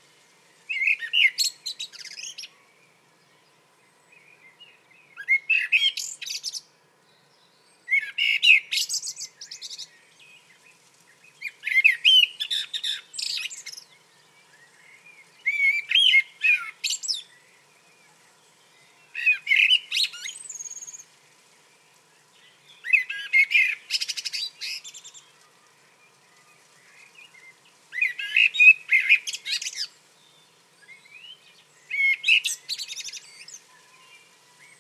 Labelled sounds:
Common Blackbird (Turdus merula)
- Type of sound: song